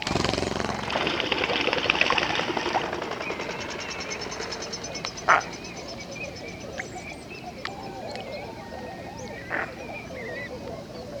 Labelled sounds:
Common Merganser (Mergus merganser)
- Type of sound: flight call
- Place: Radonvilliers, Aube, Grand Est, France
- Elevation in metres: 140
- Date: 2022-01-01 08:00